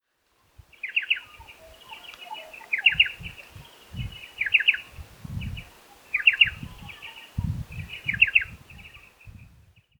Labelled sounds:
Striated Pardalote (Pardalotus striatus)
- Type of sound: call
- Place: Kangarilla, City of Onkaparinga, South Australia, Australia
- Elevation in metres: 240
- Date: 2019-06-25 13:02
- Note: Birds calling from high up (30mts+) in Eucalyptus Canopy while feeding. Amplification Peak -3.0dB, Noise Reduction 12dB, High Pass Filter 300Hz 12dB